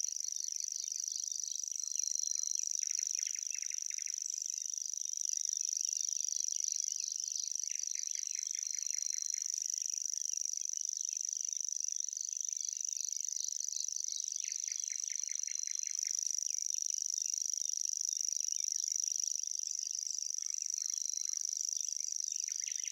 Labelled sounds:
Common Grasshopper Warbler (Locustella naevia)
- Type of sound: song